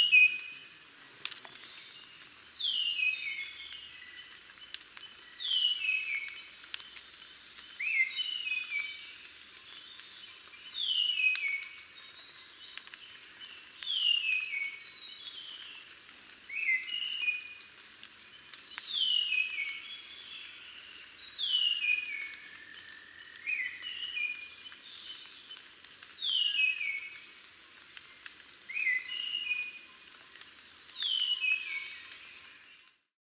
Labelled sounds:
Spotted Ground Thrush (Geokichla guttata)
- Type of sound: song